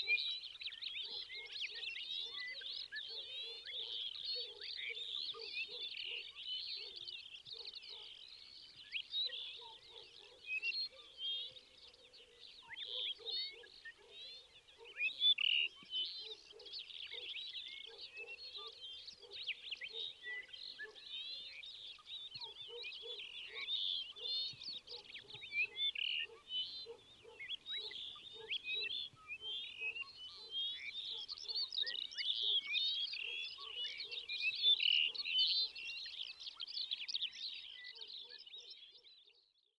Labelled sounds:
Dupont's Lark (Chersophilus duponti)